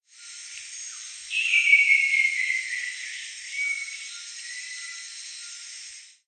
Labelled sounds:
Elegant Woodcreeper (Xiphorhynchus elegans)
- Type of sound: call
- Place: Pantiacolla Lodge, Madre de Dios, Peru
- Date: 2009-07-28 16:30
- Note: ID certainty 100%. (Archiv. tape 546 side A track 31 seq. B)